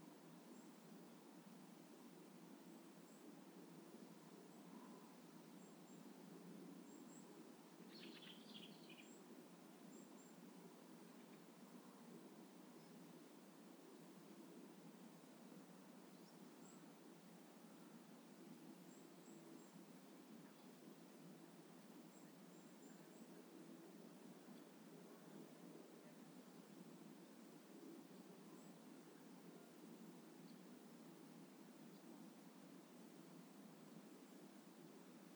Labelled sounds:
Goldcrest (Regulus regulus)
- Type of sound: call